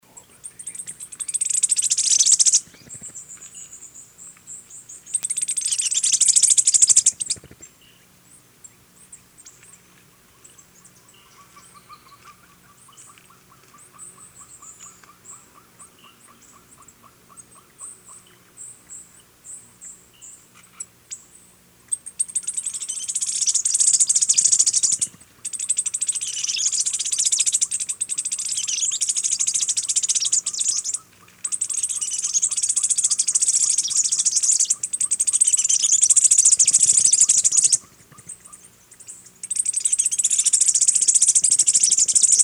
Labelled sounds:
Citrine Warbler (Myiothlypis luteoviridis)
- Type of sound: duet
- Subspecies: luteoviridis
- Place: Loja: Cerro Acanamá, Ecuador
- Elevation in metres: 3100
- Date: 1992-11-06